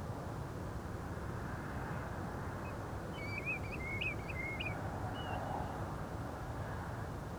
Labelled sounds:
European Golden Plover (Pluvialis apricaria)
- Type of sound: call, flight call, nocturnal flight call
- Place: Arrondissement de la Rochelle (near Saint-Xandre), Charente-Maritime, Nouvelle-Aquitaine, France
- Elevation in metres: 20
- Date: 2024-02-05 18:50